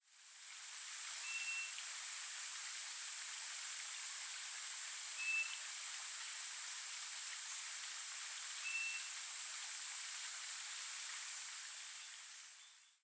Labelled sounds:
Short-tailed Scimitar Babbler (Napothera danjoui)
- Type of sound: song
- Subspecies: parvirostris
- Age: adult
- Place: Bach Ma National Park, Vietnam
- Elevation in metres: 1000
- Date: 2022-06-03 12:30